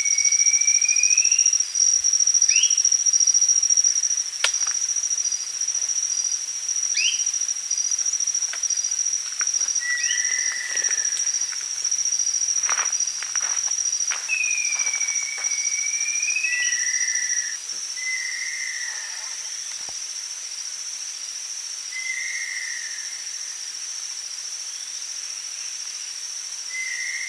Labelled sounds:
Little Tinamou (Crypturellus soui)
- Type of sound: song